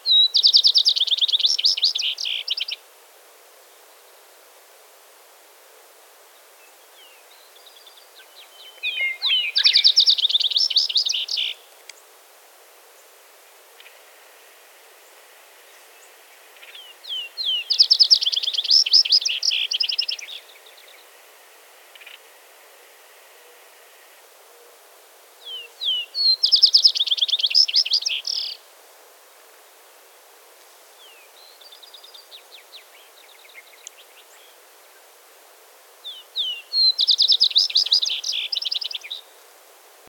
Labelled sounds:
Vesper Sparrow (Pooecetes gramineus)
- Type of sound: song